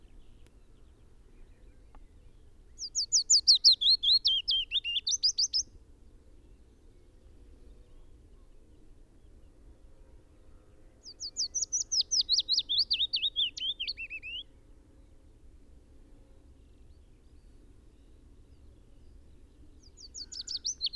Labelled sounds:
Willow Warbler (Phylloscopus trochilus)
- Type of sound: song
- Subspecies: trochilus
- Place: Ryedale District, (near Helperthorpe), North Yorkshire, England, United Kingdom
- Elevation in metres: 80
- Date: 2019-05-01 08:35